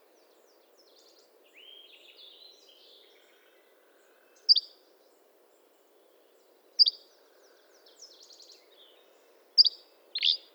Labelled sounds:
American Dusky Flycatcher (Empidonax oberholseri)
- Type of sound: song